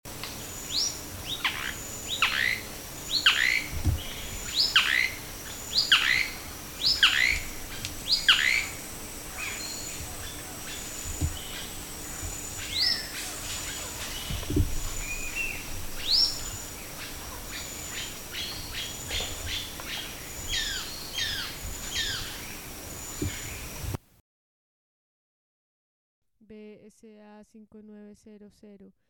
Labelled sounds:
Blue-crowned Manakin (Lepidothrix coronata)
- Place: PNN Chiribiquete, cunaré- Amú, Colombia
- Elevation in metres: 350
- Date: 2001-01-02